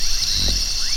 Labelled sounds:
Sickle-winged Nightjar (Eleothreptus anomalus)
- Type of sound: sonido mecánico o instrumental
- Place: Reserva Natural Rincón de Santa María. Ituzaingó, Corrientes, Argentina
- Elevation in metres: 90
- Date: 2014-11-19 20:00